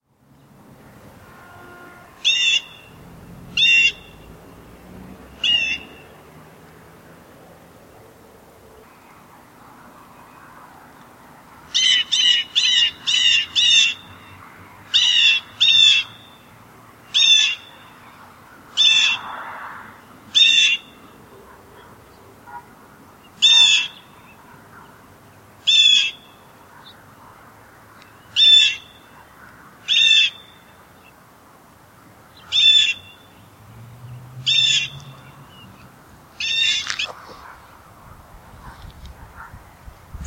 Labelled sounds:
Blue Jay (Cyanocitta cristata)
- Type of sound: call
- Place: Smithfield Cemetery, Cache County, Utah, United States
- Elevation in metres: 1400
- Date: 2012-12-14 13:45
- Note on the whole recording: Typical "jay" calls. Vagrant, out of expected range. Same individual as in XC116372 and XC116374. Some intervals shortened. More info